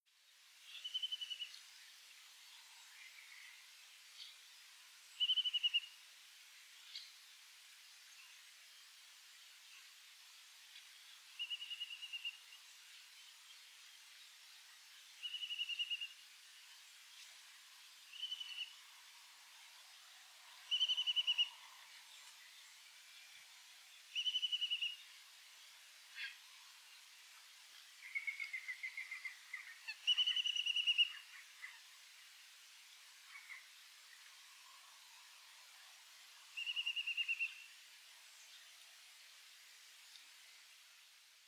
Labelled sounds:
Eurasian Whimbrel (Numenius phaeopus)
- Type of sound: flight call
- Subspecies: phaeopus
- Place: Birieux, La Dombes, Ain, France
- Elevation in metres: 280
- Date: 2014-08-02 08:00
- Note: 3 migrants calling while circling over the area